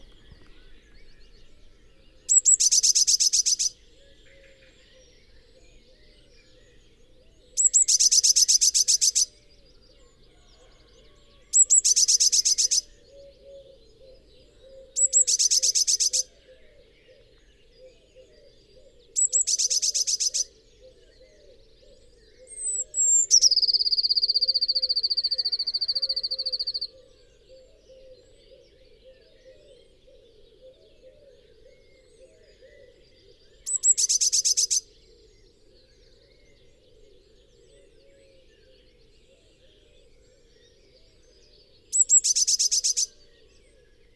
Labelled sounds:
Eurasian Blue Tit (Cyanistes caeruleus)
- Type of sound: call
- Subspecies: obscurus
- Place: Ryedale District (near Helperthorpe), North Yorkshire, England, United Kingdom
- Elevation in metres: 80
- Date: 2022-04-29 05:26